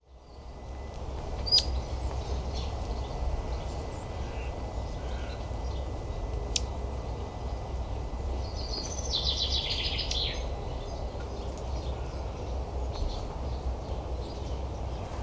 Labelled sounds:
Collared Flycatcher (Ficedula albicollis)
- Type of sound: call
- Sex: male
- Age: adult
- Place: Corigliano Calabro, Province of Cosenza, Calabria, Italy
- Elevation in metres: 0
- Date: 2022-04-19 11:50
- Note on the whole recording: Individual in migration